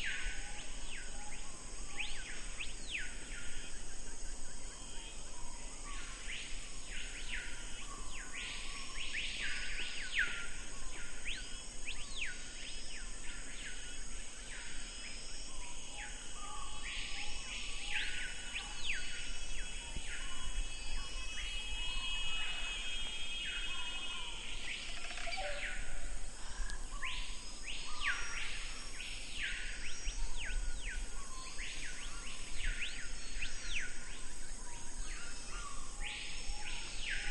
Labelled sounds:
Screaming Piha (Lipaugus vociferans)
- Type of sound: song